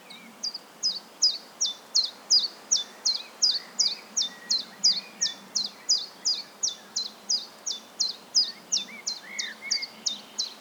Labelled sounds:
Common Chiffchaff (Phylloscopus collybita)
- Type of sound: song